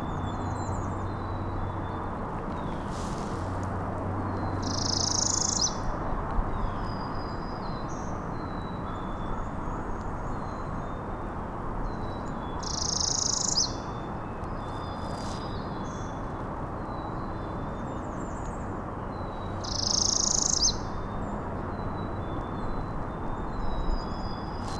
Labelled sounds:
Northern Parula (Setophaga americana)
- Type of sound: song